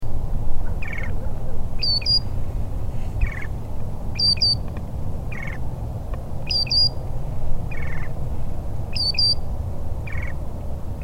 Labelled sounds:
Loggerhead Shrike (Lanius ludovicianus)
- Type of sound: song
- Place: "Thrasher Corner", Baseline/Salome junction, Maricopa County, Arizona, United States
- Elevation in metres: 280
- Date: 2014-01-07 08:15
- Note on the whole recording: Same session and individual as XC173199. Selection of songs delivered from atop a mesquite tree, but different from that previous cut. Habitat is Sonoran desert scrub, with extensive saltbush and sagebrush. Signal amplified several dB